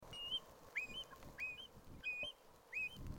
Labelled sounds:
Long-billed Curlew (Numenius americanus)
- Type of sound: flight call
- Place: Humedal de San Bernardino, Mexico
- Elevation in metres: 2200
- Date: 2021-10-18 18:30